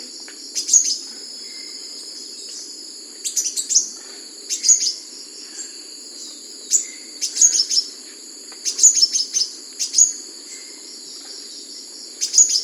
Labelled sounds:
Crimson Sunbird (Aethopyga siparaja)
- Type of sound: song
- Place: Linggi, Simeulue, Indonesia
- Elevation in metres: 50
- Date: 2019-07-12 08:00